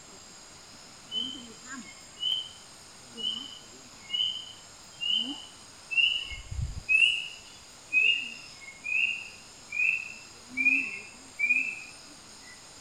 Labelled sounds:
Rusty-breasted Cuckoo (Cacomantis sepulcralis)
- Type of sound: song
- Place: Tambon Phukhao Thong, Amphoe Sukhirin, Chang Wat Narathiwat, Thailand
- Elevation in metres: 180
- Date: 2021-04-08 17:00